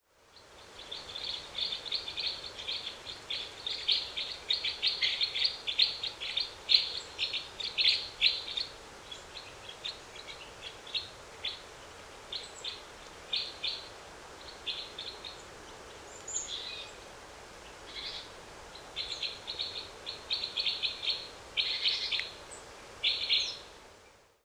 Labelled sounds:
Red Crossbill (Loxia curvirostra)
- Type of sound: flight call
- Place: Norum, Robertsfors Ö, Robertsfors Municipality, Västerbottens län, Sweden
- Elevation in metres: 0
- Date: 2023-10-17 12:00
- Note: SNR 37dB (ISO/ITU). Call type N4/C